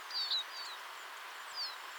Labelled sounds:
Eurasian Siskin (Spinus spinus)
- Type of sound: call
- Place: Baikal Ringing Station, Tankhoy, Irkutsk, Russian Federation
- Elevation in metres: 440
- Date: 2018-05-17 05:39